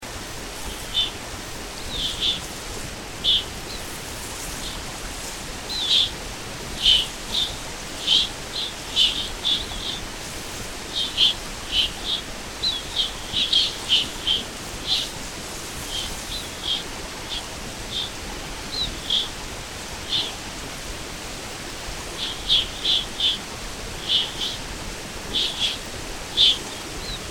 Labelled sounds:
Torrent Duck (Merganetta armata)
- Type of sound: call
- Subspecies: leucogenis
- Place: San Andres-Jimbura road, Cordillera Las Lagunillas, Zamora-Chinchipe, Ecuador
- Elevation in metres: 2500
- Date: 2012-04-10 09:00
- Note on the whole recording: natural vocalizations; calls from two pairs of birds involved in a territorial display. During the display they would all sit on rocks near each other, call consistently, and occasionally bend over in a display where they would cock their tail and bow down while calling